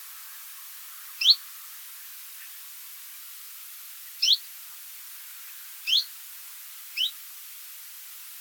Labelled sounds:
Common Chiffchaff (Phylloscopus collybita)
- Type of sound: call
- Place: Diaccia Botrona marsh, Castiglione della Pescaia, Italy
- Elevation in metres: 0
- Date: 2013-12-11 09:30